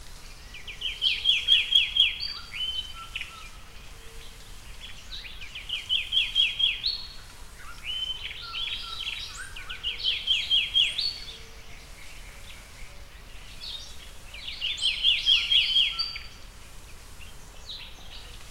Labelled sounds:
Golden Vireo (Vireo hypochryseus)
- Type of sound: song
- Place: Cerro de San Juan, Nayarit, Mexico
- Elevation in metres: 1000
- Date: 2002-04-06 10:00
- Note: ID certainty 100%. (Archiv. tape 147 side B track 6 seq. A)